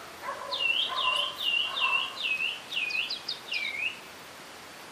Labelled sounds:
Rufous-browed Peppershrike (Cyclarhis gujanensis)
- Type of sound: call
- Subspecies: ochrocephala
- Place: Urupema. Pousada Rio dos Touros, Santa Catarina, Brazil
- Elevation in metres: 1400
- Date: 2022-05-12 13:51